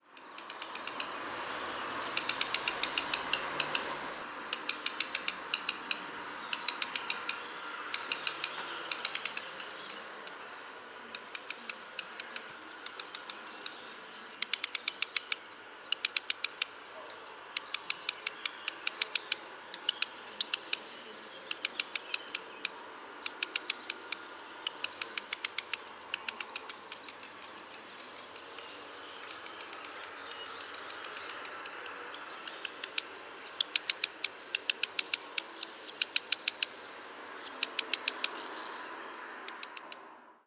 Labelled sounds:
Black Redstart (Phoenicurus ochruros)
- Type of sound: alarm call
- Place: Selva Di Progno, Lessinia, Verona, Veneto, Italy
- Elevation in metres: 550
- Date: 2018-06-30 08:30